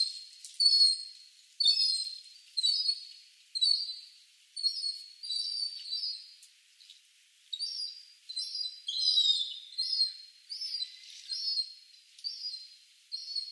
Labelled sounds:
Lesser Black-backed Gull (Larus fuscus)
- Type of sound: begging call